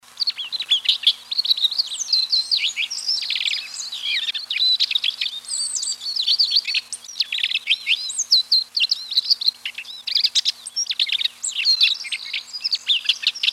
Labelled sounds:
Lesser Whitethroat (Curruca curruca)
- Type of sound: song
- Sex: male
- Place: Barda, Ekhirit-Bulagatsky District, Irkutskaya oblast', Russian Federation
- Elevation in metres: 550
- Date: 1993-05-29 13:00